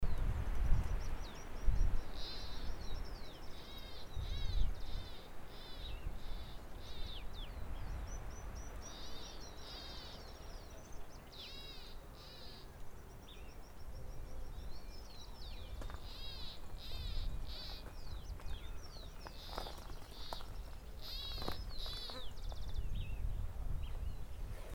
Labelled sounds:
White-tipped Plantcutter (Phytotoma rutila)
- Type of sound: song
- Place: Reserva Pedro Luro, Toay, La Pampa, Argentina
- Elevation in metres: 190
- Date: 2011-11-13 10:00